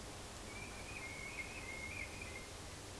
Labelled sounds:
European Golden Plover (Pluvialis apricaria)
- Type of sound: song
- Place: Minnertsga, Waadhoeke, Friesland, Netherlands
- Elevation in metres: 0
- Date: 2021-07-26 04:30
- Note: In flight, nice!